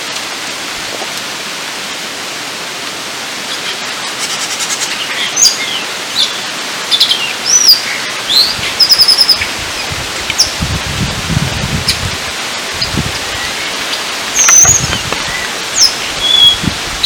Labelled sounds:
Epaulet Oriole (Icterus cayanensis)
- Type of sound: song